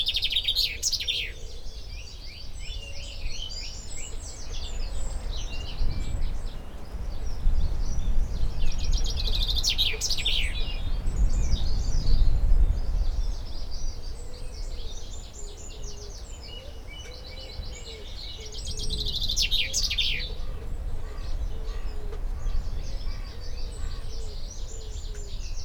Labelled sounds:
Common Chaffinch (Fringilla coelebs)